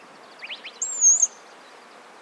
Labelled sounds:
Brown-headed Cowbird (Molothrus ater)
- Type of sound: call
- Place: Coon Bluff, Maricopa Co., AZ, United States
- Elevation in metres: 420
- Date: 2015-04-29 08:00
- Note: Part of a longer clip which includes XC284190 and XC284191 (recording of the Curve-billed Thrasher in the background of this recording). High pass filter ran and amplified